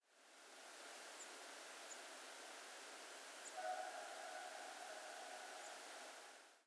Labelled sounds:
Goldcrest (Regulus regulus)
- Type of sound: call, flight call
- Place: Tychy Hetmańska (near Tychy), Tychy, śląskie, Poland
- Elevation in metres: 260
- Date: 2019-09-23 01:45